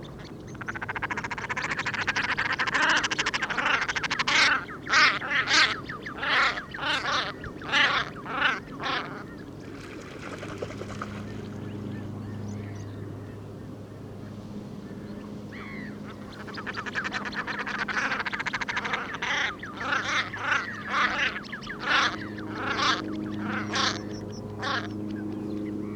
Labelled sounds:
Common Shelduck (Tadorna tadorna)
- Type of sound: call